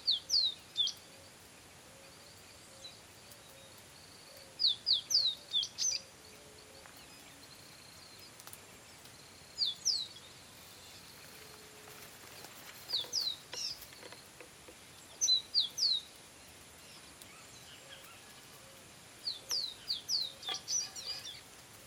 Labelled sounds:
Copper Seedeater (Sporophila bouvreuil)
- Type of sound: song